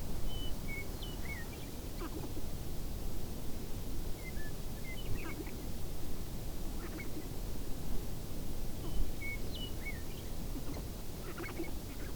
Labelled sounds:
Sharp-tailed Grouse (Tympanuchus phasianellus)